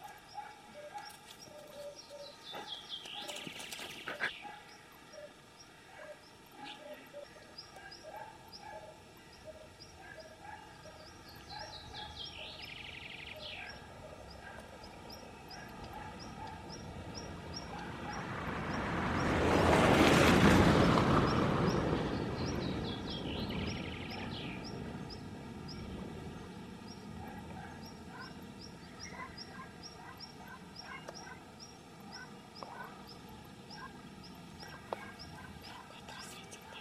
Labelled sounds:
Common Chaffinch (Fringilla coelebs)
- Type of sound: song